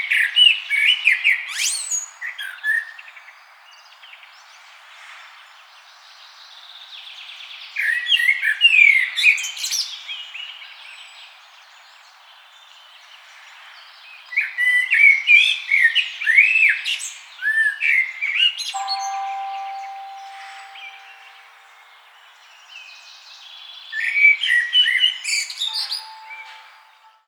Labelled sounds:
Common Blackbird (Turdus merula)
- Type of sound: song